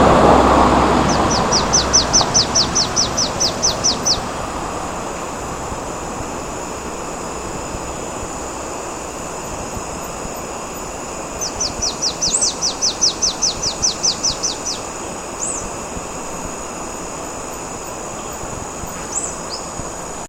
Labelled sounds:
Black Sunbird (Leptocoma aspasia)